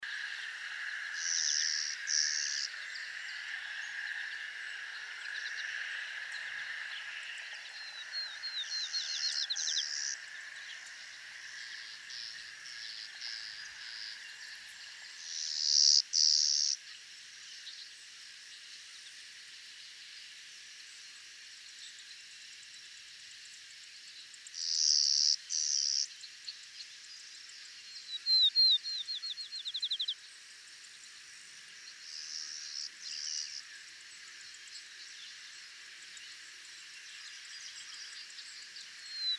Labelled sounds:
Clay-colored Sparrow (Spizella pallida)
- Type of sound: song
- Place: Clarkston Rd, Oakland County, Michigan, United States
- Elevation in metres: 300
- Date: 2016-07-08 10:00